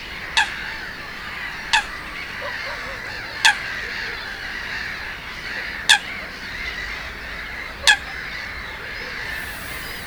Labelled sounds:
Eurasian Coot (Fulica atra)